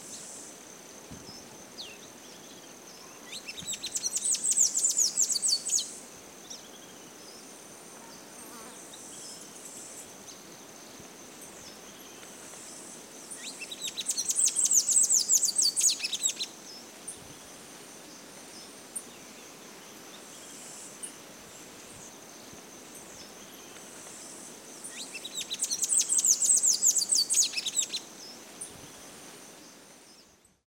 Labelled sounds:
Palm Tanager (Thraupis palmarum)
- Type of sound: song